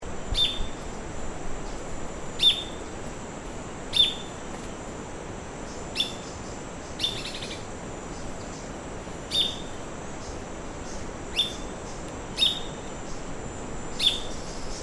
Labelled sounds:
Zeledon's Antbird (Percnostola zeledoni)
- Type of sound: call
- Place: Pueblo Rico Risaralda, Montezuma road, Colombia
- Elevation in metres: 1400
- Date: 2018-08-04 12:30